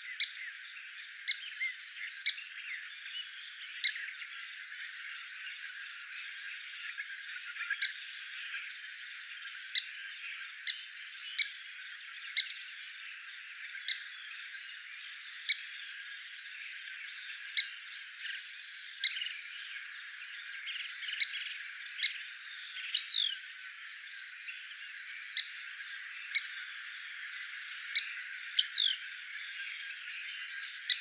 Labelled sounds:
Couch's Kingbird (Tyrannus couchii)
- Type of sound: song